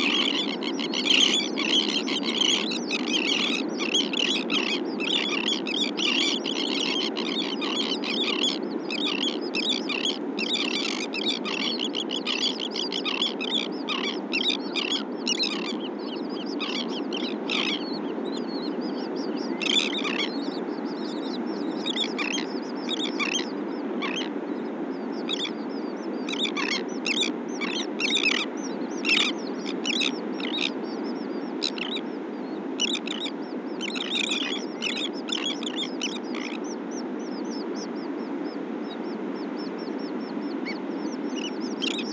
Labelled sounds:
Elegant Tern (Thalasseus elegans)